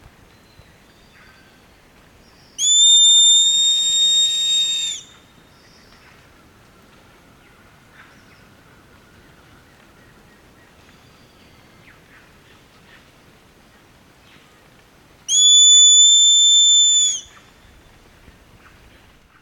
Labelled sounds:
Great Black Hawk (Buteogallus urubitinga)
- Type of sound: call
- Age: juvenile
- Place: Iwokrama River Lodge, Guyana
- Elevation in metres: 70
- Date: 2015-02-06 06:30